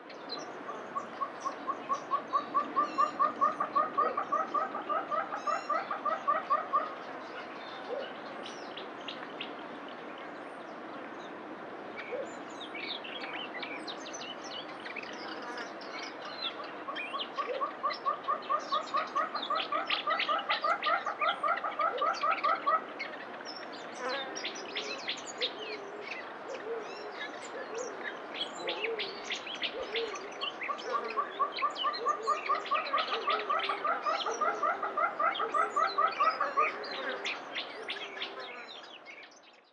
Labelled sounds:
Western Red-billed Hornbill (Tockus kempi)
- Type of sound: song
- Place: Djoudj NP (Gainthe et Khar), Saint-Louis, Senegal
- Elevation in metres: 10
- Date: 2019-11-02 13:30